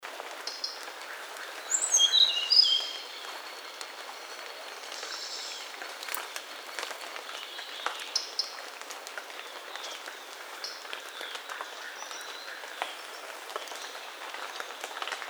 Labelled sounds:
Tickell's Blue Flycatcher (Cyornis tickelliae)
- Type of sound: song
- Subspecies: tickelliae
- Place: Melghat Tiger Reserve, Maharashtra, India
- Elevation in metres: 650
- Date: 2014-01-25 07:00